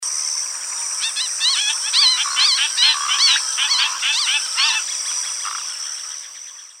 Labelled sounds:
Wattled Jacana (Jacana jacana)
- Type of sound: call
- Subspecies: jacana
- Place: Transpantaneira south of Pixaim, MT, Brazil
- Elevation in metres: 110
- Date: 2000-09-18 06:45
- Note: Extensive wetland beside the road